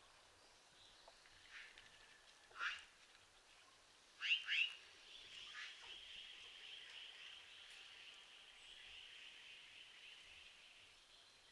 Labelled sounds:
Transvolcanic Jay (Aphelocoma ultramarina)
- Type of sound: call